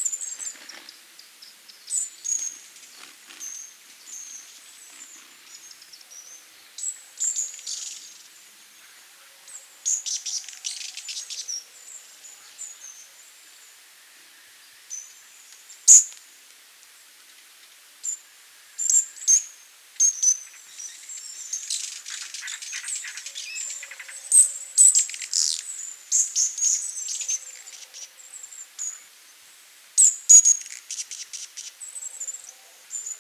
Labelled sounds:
Green-backed Firecrown (Sephanoides sephaniodes)
- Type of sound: call